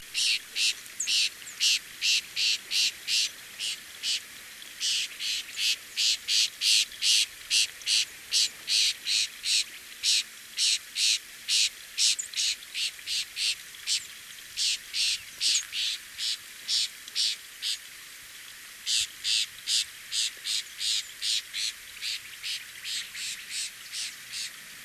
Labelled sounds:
Peruvian Sierra Finch (Phrygilus punensis)
- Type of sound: call
- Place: Llanganuco lake area, Ancash, Peru
- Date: 2008-07-24 14:00
- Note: ID certainty 100%. (Archiv. tape 531 side A track 136 seq. A)